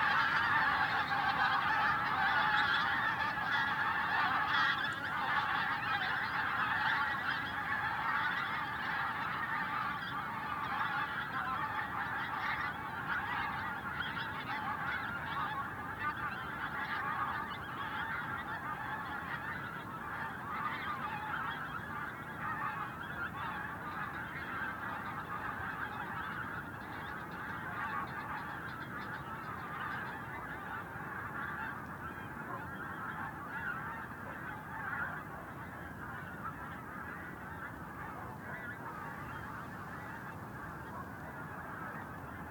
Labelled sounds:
Pink-footed Goose (Anser brachyrhynchus)
- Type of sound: flight call